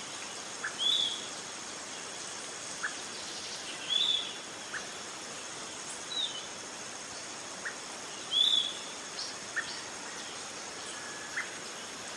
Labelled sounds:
Piratic Flycatcher (Legatus leucophaius)
- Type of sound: song